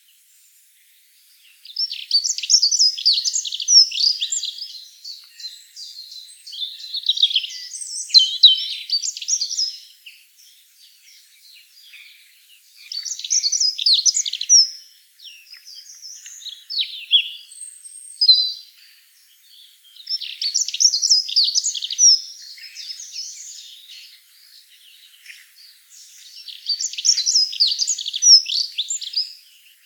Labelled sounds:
Dunnock (Prunella modularis)
- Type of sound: song
- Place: Auffargis, Yvelines, Île-de-France, France
- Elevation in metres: 170
- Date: 2017-03-19 09:00